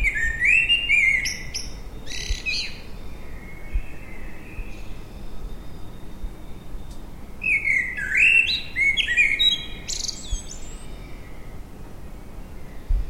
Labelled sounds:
Common Blackbird (Turdus merula)
- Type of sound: song